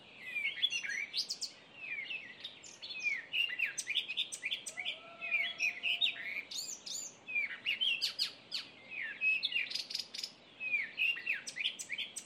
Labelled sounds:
Cape Robin-Chat (Cossypha caffra)
- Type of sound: song